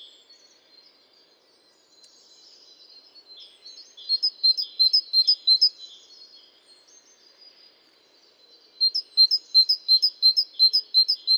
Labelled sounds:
Great Tit (Parus major)
- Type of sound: song